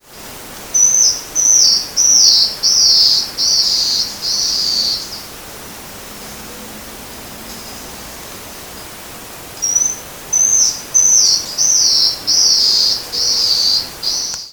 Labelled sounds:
Scaled Antbird (Drymophila squamata)
- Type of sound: song
- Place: Jaguareguava valley, Bertioga, São Paulo State, Brazil
- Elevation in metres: 5
- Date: 2012-08-17